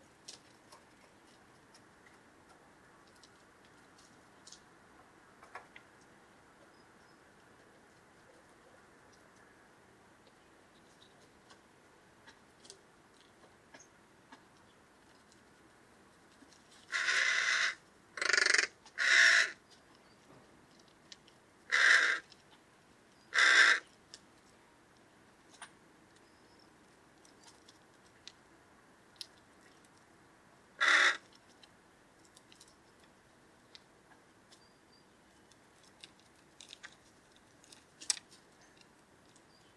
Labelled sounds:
Hooded Crow (Corvus cornix)